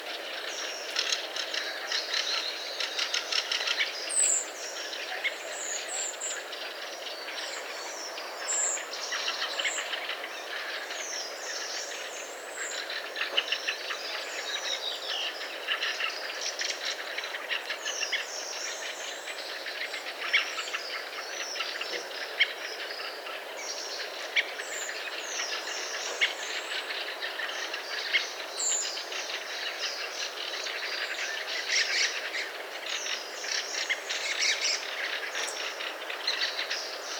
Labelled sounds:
Fieldfare (Turdus pilaris)
- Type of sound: call, flight call
- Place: Straumsbukta SNI, Norway
- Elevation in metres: 10
- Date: 2021-09-28 08:30
- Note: MixPre3 II and Telinga XPro Stereo small parabola